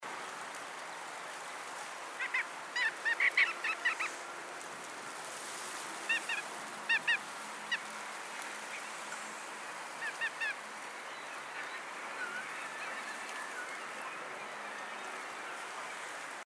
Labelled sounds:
Bar-tailed Godwit (Limosa lapponica)
- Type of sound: call, flight call
- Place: Christchurch, Christchurch City, Canterbury, New Zealand
- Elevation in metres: 0
- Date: 2014-12-08 12:00
- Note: Natural flight notes, possibly flushed by my approach, from about five individuals that took off from recently exposed mudflats in estuary